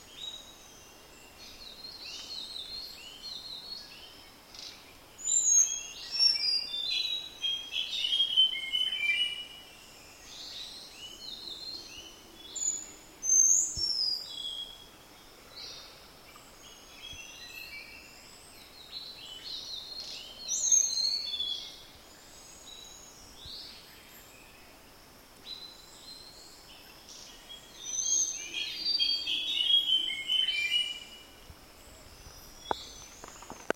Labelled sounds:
White-throated Jungle Flycatcher (Vauriella albigularis)
- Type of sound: song